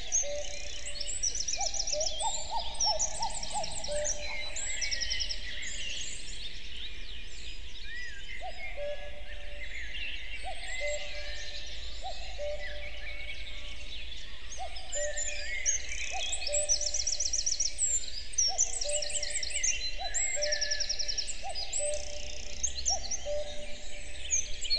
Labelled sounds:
Common Cuckoo (Cuculus canorus)
- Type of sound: song